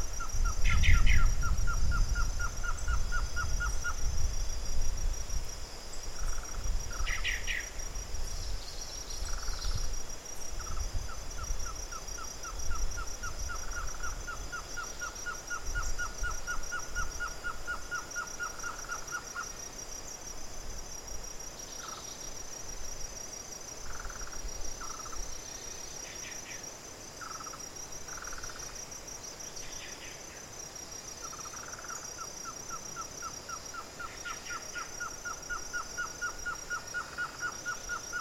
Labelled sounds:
Surucua Trogon (Trogon surrucura)